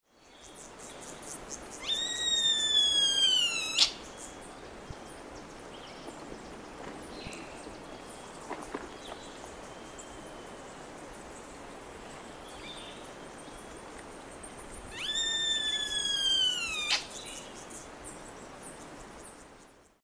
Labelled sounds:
Strong-billed Woodcreeper (Xiphocolaptes promeropirhynchus)
- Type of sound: call
- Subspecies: promeropirhynchus
- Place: Napo: upper Cordillera de los Huacamayos, Ecuador
- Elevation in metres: 2250